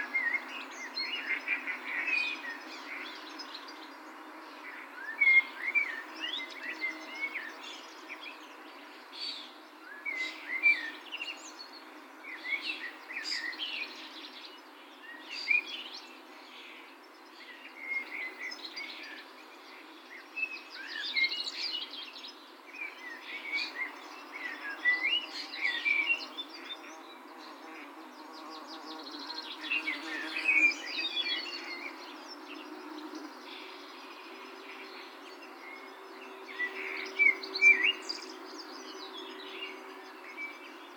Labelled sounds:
Common Blackbird (Turdus merula)